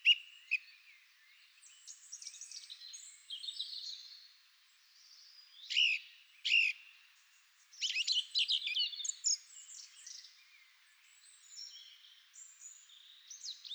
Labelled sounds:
Song Thrush (Turdus philomelos)
- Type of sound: dawn song